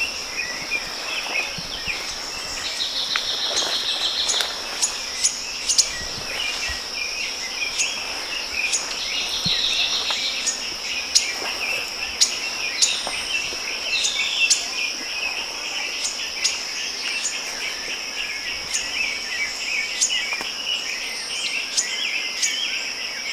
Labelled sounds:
Bannerman's Weaver (Ploceus bannermani)